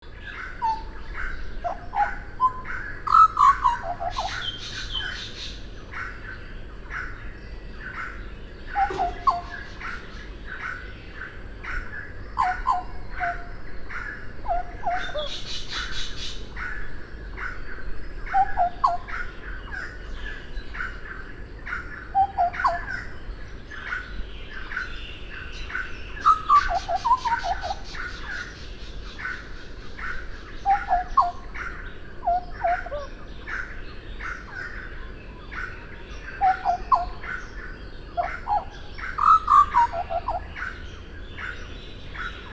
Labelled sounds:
Black Butcherbird (Melloria quoyi)
- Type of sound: song
- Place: Yorkeys Knob, Queensland, Australia
- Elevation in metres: 10
- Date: 2011-11-12 05:00